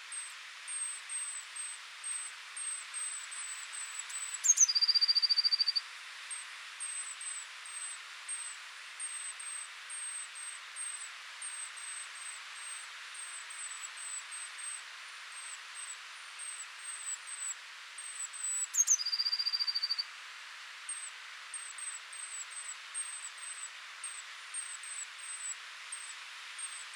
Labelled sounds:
Eurasian Blue Tit (Cyanistes caeruleus)